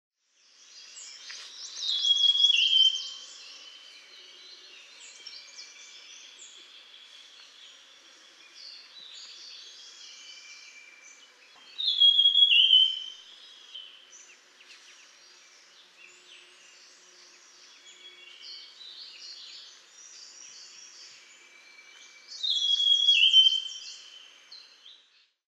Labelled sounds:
Beautiful Sibia (Heterophasia pulchella)
- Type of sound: song
- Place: Eagle Nest, Bompu camp area, Arrunachal Pradesh, India
- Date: 2018-04-01 09:00